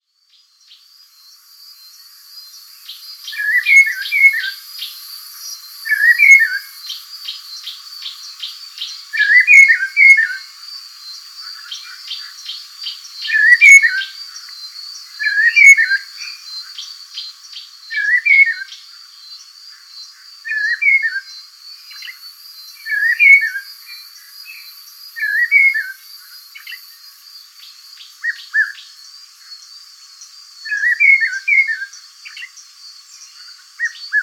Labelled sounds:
Red-capped Robin-Chat (Cossypha natalensis)
- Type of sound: song
- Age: adult
- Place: uMhlathuze Local Municipality (near Richards Bay), (South) Uthungulu DC, KwaZulu-Natal, South Africa
- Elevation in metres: 40
- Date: 2021-02-06 05:00
- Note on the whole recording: Bird calling and mimicking from thick coastal bush at edge of town